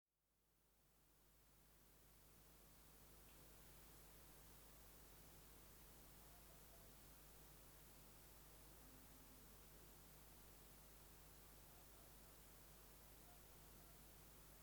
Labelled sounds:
Whooper Swan (Cygnus cygnus)
- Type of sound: nocturnal flight call
- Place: Rùm, Highland Council, Scotland, United Kingdom
- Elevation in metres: 10
- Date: 2021-10-16 00:08